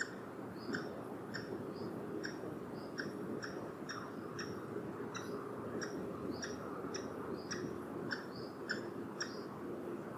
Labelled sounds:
Grey-headed Woodpecker (Picus canus)